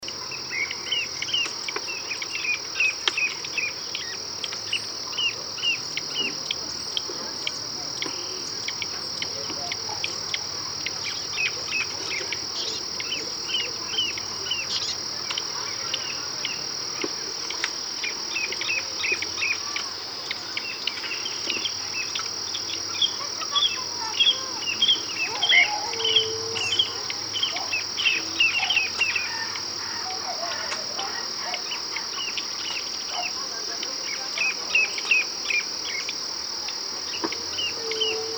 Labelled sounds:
Orange-breasted Thornbird (Phacellodomus ferrugineigula)
- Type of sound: call, song
- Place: Conceicao de Ibitipoca, MG, Brazil
- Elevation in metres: 1500
- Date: 2001-03-14 17:48
- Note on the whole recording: Marshy valley bottom with stream in gallery woodland near town - sounds of various birds c.100m from mic, excited by playback